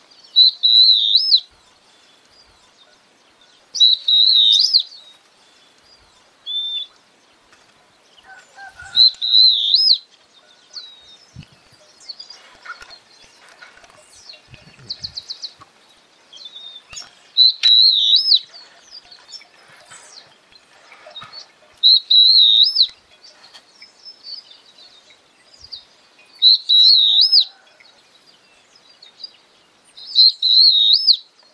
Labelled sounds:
Stripe-backed Antbird (Myrmorchilus strigilatus)
- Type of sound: song
- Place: Sítio Pau Preto, Potengi-CE, Ceará, Brazil
- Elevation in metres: 550
- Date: 2019-01-05 9:54